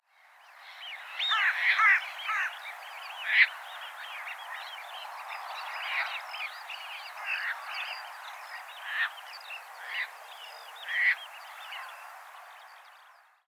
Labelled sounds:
Caspian Tern (Hydroprogne caspia)
- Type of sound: call, flight call
- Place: OTTENBY, Mörbylånga Municipality, Kalmar län, Sweden
- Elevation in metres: 0
- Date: 2024-04-27 17:51